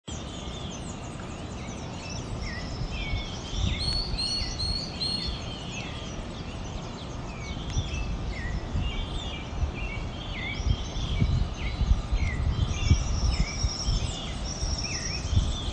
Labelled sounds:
Clay-colored Thrush (Turdus grayi)
- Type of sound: dawn song
- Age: adult
- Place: Torres Ebelle, Bella Vista, Panama City, Panamá, Panamá, Panama
- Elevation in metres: 10
- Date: 2020-05-09 05:49